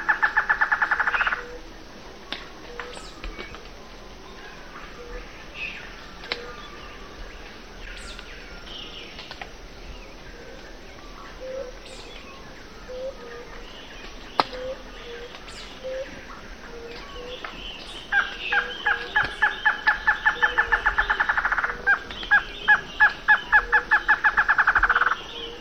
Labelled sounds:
Natterer's Slaty Antshrike (Thamnophilus stictocephalus)
- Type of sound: song